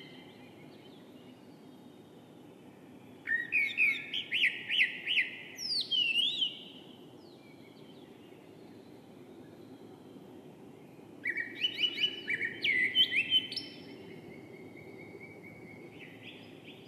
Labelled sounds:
Chinese Blackbird (Turdus mandarinus)